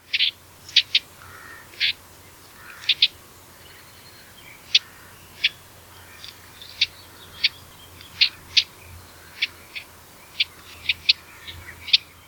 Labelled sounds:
Common Whitethroat (Curruca communis)
- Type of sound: alarm call
- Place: Eerolanlahti, Jyväskylä, Central Finland, Finland
- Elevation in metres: 90
- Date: 2011-07-10 07:00